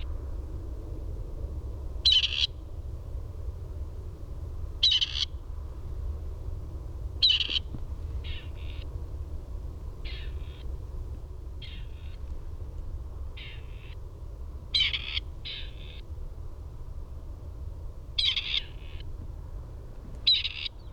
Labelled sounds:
Grey Partridge (Perdix perdix)
- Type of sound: call